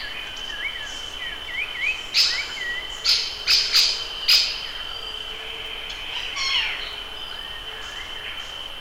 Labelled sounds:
Squirrel Cuckoo (Piaya cayana)
- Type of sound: call
- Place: Pluma Hidalgo, Oaxaca, Mexico
- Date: 2001-03-14 09:30
- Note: ID certainty 100%. (Archiv. tape 122 side B track 20 seq. A)